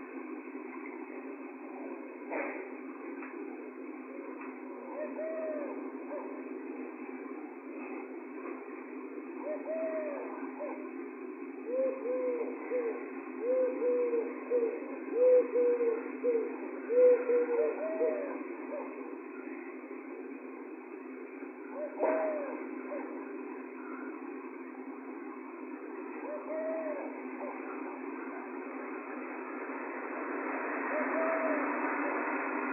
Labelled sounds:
Eurasian Collared Dove (Streptopelia decaocto)